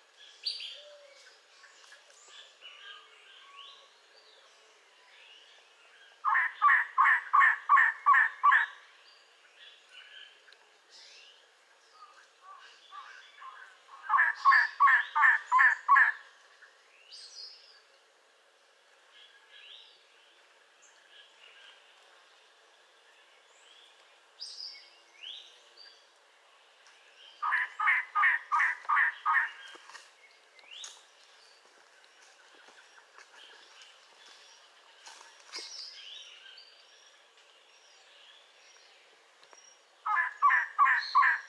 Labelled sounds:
Elegant Trogon (Trogon elegans)
- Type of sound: song